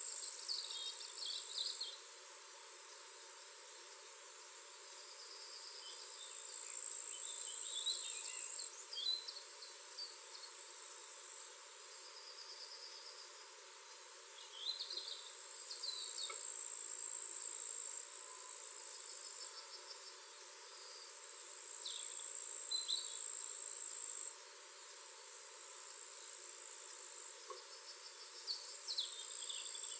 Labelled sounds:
European Robin (Erithacus rubecula)
- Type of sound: song